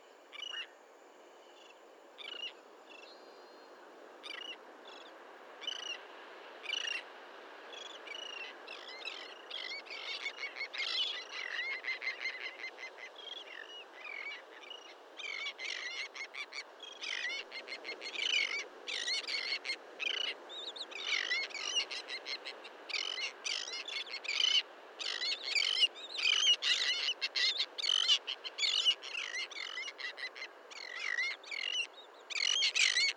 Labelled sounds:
Royal Tern (Thalasseus maximus)